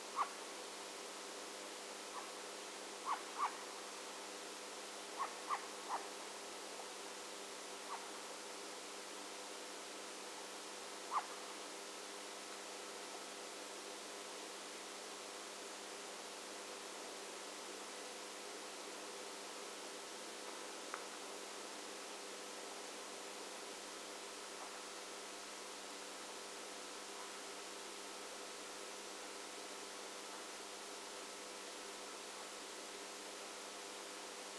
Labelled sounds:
Boreal Owl (Aegolius funereus)